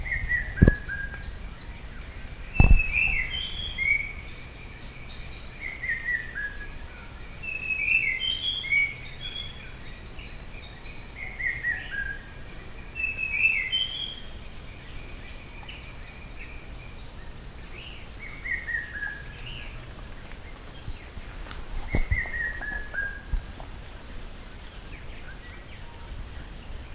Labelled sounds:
Orange Ground Thrush (Geokichla gurneyi)
- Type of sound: masl approx song
- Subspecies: chuka
- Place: Castle Lodge Mount Kenya, Kenya
- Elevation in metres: 2100
- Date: 2023-04-03 11:00